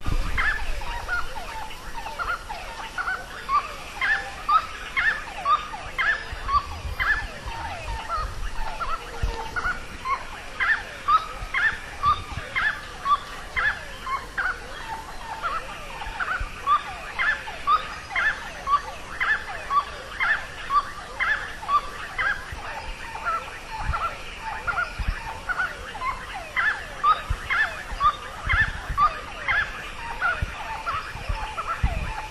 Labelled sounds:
Grey-cowled Wood Rail (Aramides cajaneus)
- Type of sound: song
- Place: El Valle de Antón, Antón, Provincia de Coclé, Panama
- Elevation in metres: 600
- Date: 2020-05-21 18:30